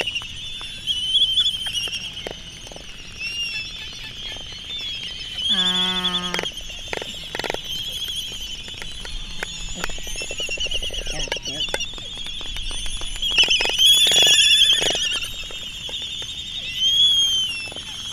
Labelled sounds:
Laysan Albatross (Phoebastria immutabilis)